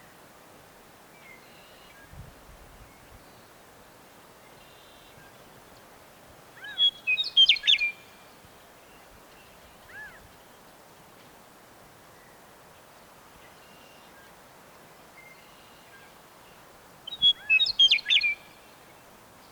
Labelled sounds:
Western Meadowlark (Sturnella neglecta)
- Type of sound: song